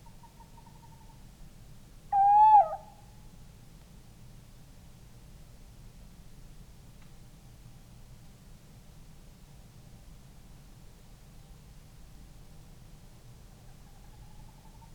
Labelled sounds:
Tawny Owl (Strix aluco)